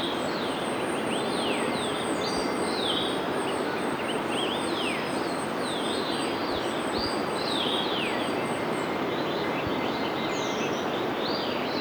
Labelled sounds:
Asian Stubtail (Urosphena squameiceps)
- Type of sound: call